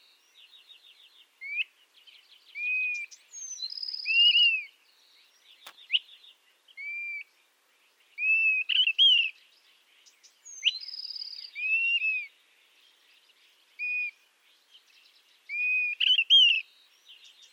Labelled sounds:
Dusky-capped Flycatcher (Myiarchus tuberculifer)
- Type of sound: dawn song